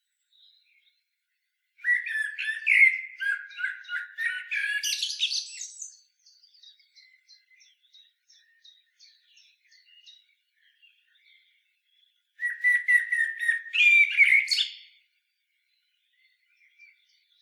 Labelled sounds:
Common Blackbird (Turdus merula)
- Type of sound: song